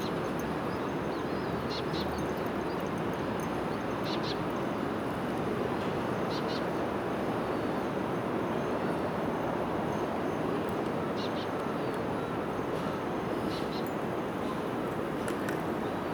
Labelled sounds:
Eurasian Tree Sparrow (Passer montanus)
- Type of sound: call